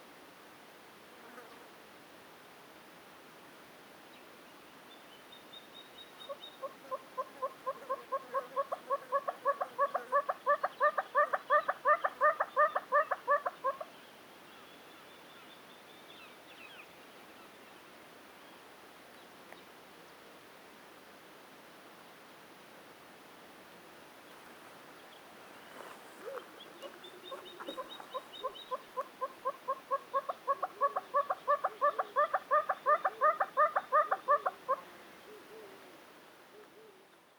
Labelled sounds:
Northern Red-billed Hornbill (Tockus erythrorhynchus)
- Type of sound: song